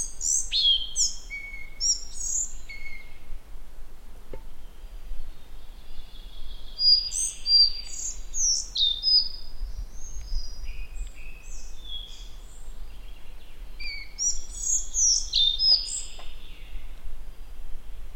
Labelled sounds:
Collared Flycatcher (Ficedula albicollis)